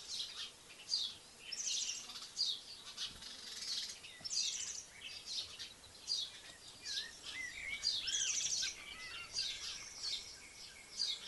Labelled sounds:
House Sparrow (Passer domesticus)